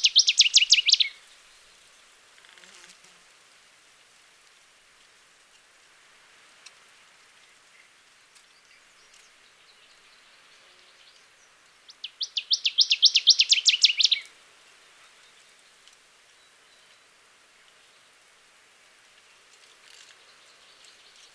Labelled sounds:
Northern Waterthrush (Parkesia noveboracensis)
- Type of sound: song